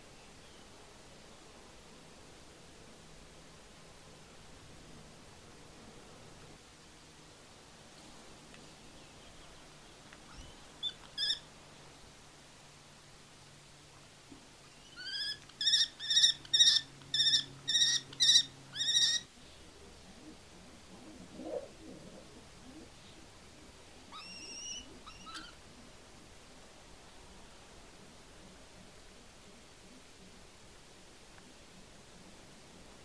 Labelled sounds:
Common Kestrel (Falco tinnunculus)
- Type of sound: call